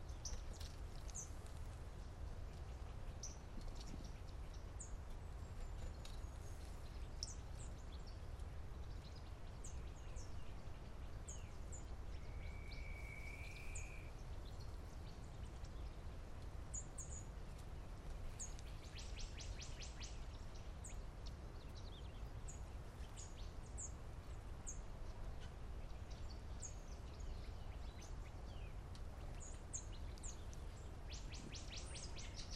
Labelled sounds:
Stripe-headed Antpitta (Grallaria andicolus)
- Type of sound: song